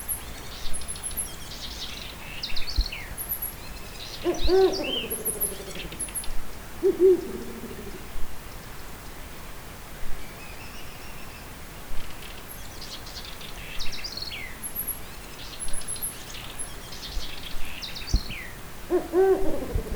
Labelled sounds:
Lesser Horned Owl (Bubo magellanicus)
- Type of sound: song